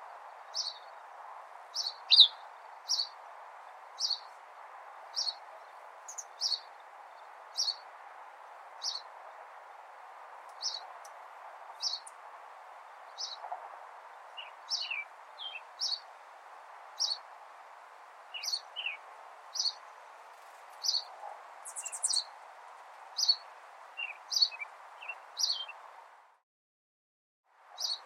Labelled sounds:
House Sparrow (Passer domesticus)
- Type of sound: song